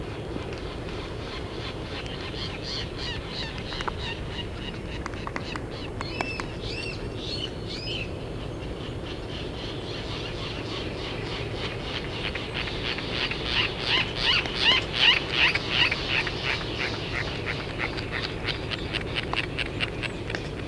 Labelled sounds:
White Tern (Gygis alba)
- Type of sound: call
- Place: Sand Island, Midway Atoll, United States
- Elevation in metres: 10
- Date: 1997-12-25